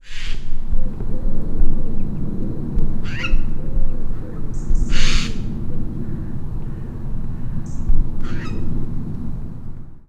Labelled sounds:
Eurasian Jay (Garrulus glandarius)
- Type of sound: atypical calls
- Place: Barraux (Isere), France
- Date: 2012-08-20